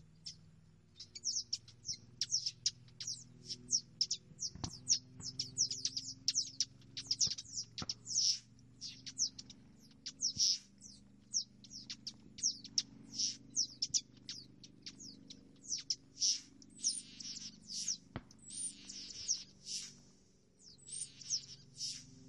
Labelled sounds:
Black-headed Weaver (Ploceus melanocephalus)